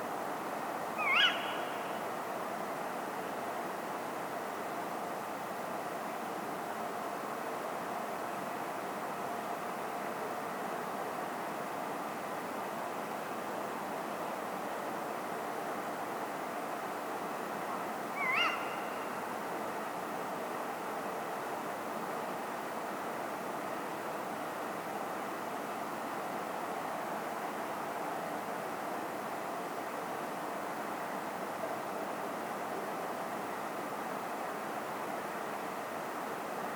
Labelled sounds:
Tawny Owl (Strix aluco)
- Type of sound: call